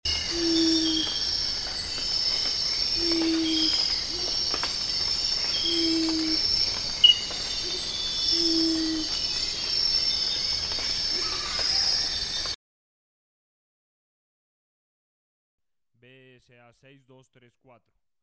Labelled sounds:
Ruddy Quail-Dove (Geotrygon montana)
- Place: PNN Chiribiquete, cunaré- Amú, Colombia
- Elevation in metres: 350
- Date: 2001-01-02